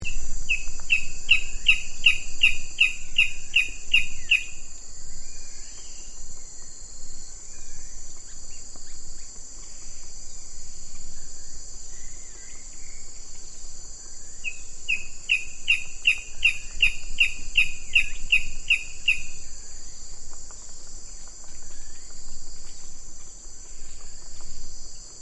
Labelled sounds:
Bamboo Antshrike (Cymbilaimus sanctaemariae)
- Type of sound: song
- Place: Manu Learning Center, Madre de Dios, Peru
- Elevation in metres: 500
- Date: 2011-07-09 11:46
- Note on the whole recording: Responding to playback, but after I came across it singing naturally. Habitat is guadua bamboo about 1 km from lodge grounds